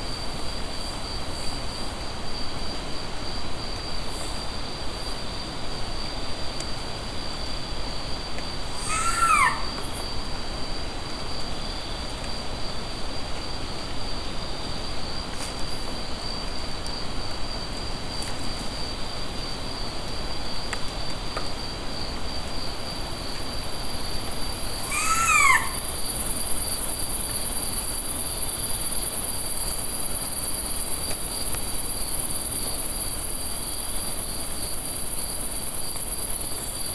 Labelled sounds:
Black-and-white Owl (Strix nigrolineata)
- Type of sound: call